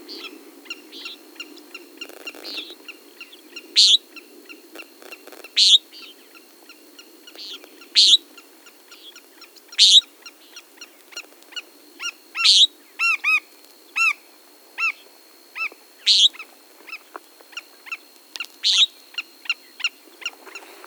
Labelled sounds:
Common Nighthawk (Chordeiles minor)